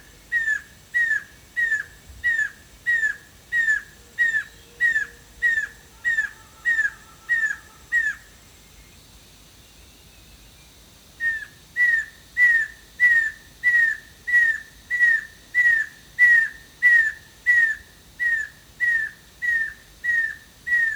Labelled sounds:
Black-throated Wren-Babbler (Turdinus atrigularis)
- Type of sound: song